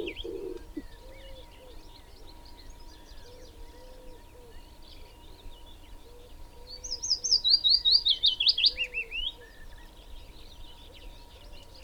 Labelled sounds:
Willow Warbler (Phylloscopus trochilus)
- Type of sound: song